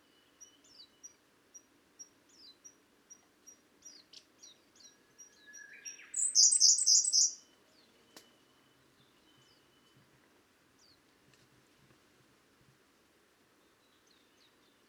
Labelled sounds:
Siberian Blue Robin (Larvivora cyane)
- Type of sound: song